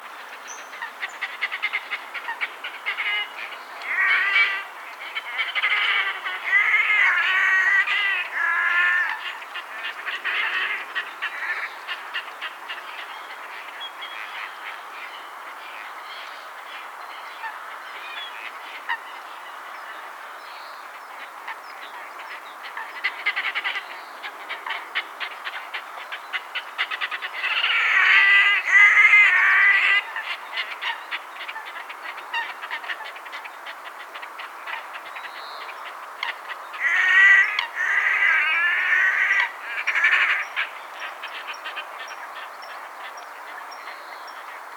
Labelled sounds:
Red-necked Grebe (Podiceps grisegena)
- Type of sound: call, song
- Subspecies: grisegena
- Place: Karower Teiche, Berlin, Germany
- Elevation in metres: 50
- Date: 2017-03-12 09:04